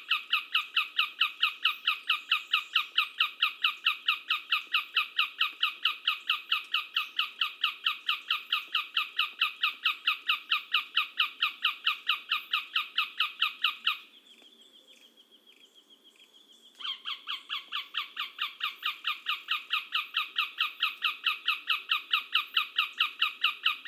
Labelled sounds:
Magdalena Tapaculo (Scytalopus rodriguezi)
- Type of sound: song